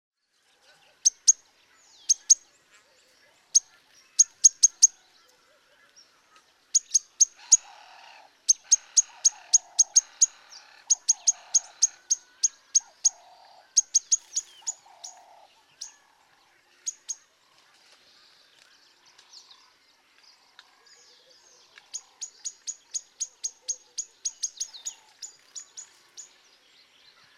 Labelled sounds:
Tawny-flanked Prinia (Prinia subflava)
- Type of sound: call
- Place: Mkushi farm region, Central province, Zambia
- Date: 2019-09-15 07:00